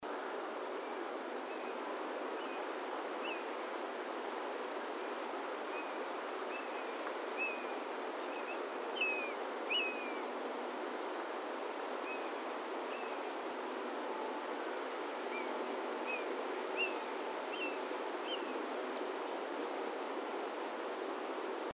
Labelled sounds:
Common Buzzard (Buteo buteo)
- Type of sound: begging call, call, flight call
- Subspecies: buteo
- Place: Gebrande Kamp, Milsbeek, Netherlands
- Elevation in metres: 10
- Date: 2020-07-25 09:00